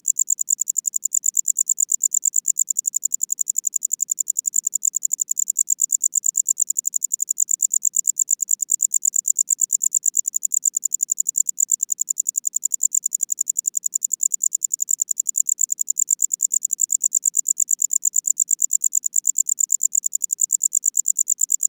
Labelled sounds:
Indian House Cricket (Gryllodes sigillatus)
- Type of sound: calling song